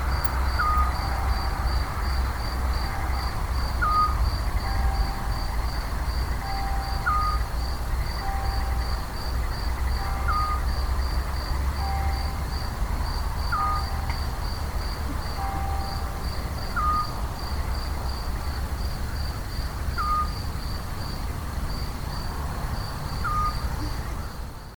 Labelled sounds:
Eurasian Scops Owl (Otus scops)
- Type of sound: song